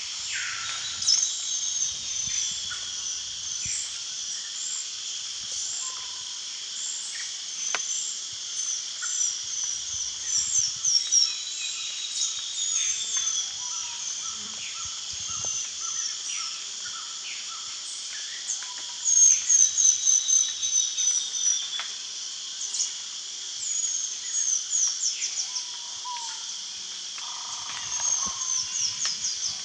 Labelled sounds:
White-eyed Stipplethroat (Epinecrophylla leucophthalma)